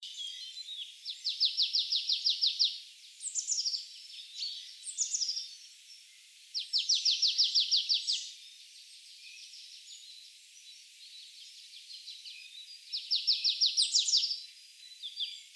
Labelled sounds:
Marsh Tit (Poecile palustris)
- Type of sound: song
- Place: Overijse, Vlaams-Brabant, Vlaanderen, Belgium
- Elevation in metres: 50
- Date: 2021-02-28 15:30